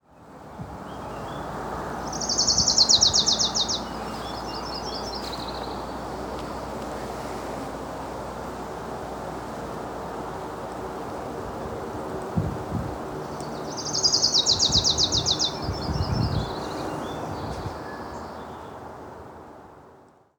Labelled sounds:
Orange-crowned Warbler (Leiothlypis celata)
- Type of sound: song
- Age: adult
- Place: Connor's Bog, Anchorage Municipality, Alaska, United States
- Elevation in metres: 20
- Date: 2023-05-31 10:30
- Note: naturl vocalization from bog habitat